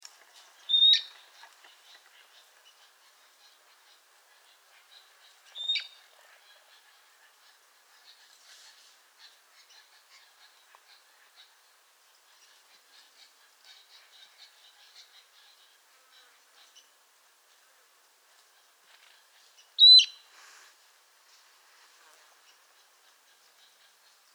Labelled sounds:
Northern Beardless Tyrannulet (Camptostoma imberbe)
- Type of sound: call
- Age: adult
- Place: San Bernardino National Wildlife Refuge, Cochise County, Arizona, United States
- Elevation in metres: 1100
- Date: 2020-10-13 09:08
- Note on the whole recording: calling while gleaning 5-15 m up on the leaves and twigs of cottonwood trees; late in the fall to still be here